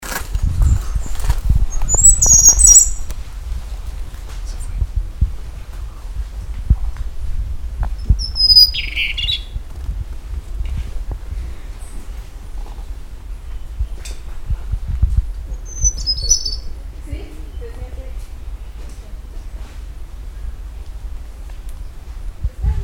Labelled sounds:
Black-billed Nightingale-Thrush (Catharus gracilirostris)
- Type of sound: song
- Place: Cuericí, Cartago, Costa Rica
- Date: 2009-05-20